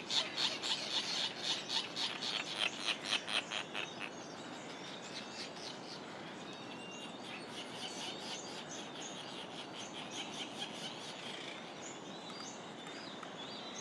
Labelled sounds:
White Tern (Gygis alba)
- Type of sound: call